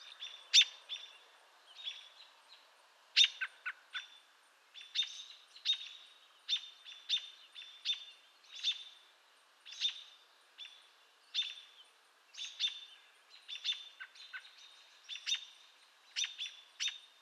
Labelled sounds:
American Robin (Turdus migratorius)
- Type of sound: alarm call